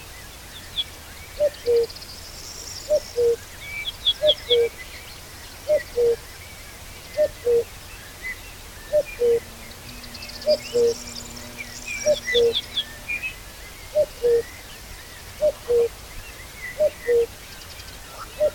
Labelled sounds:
Common Cuckoo (Cuculus canorus)
- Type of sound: song